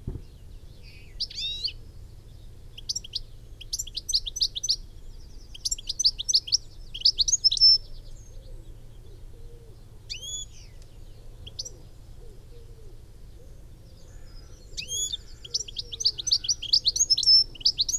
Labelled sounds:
European Goldfinch (Carduelis carduelis)